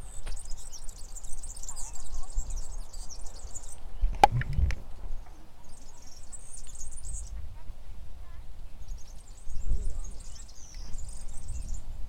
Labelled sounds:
European Serin (Serinus serinus)
- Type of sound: song